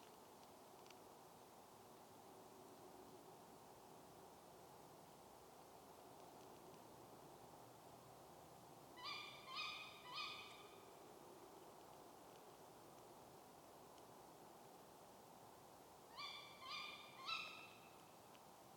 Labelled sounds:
Tawny Owl (Strix aluco)
- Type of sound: call